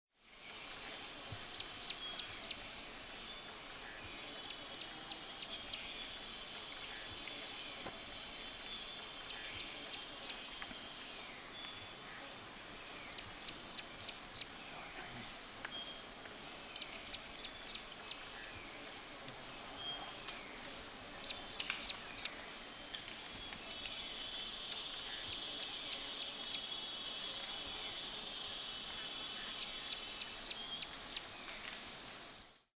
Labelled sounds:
Slender-billed Xenops (Xenops tenuirostris)
- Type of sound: song
- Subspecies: tenuirostris
- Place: Cristalino Jungle Lodge, MT, Brazil
- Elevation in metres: 200
- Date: 2011-08-19 10:45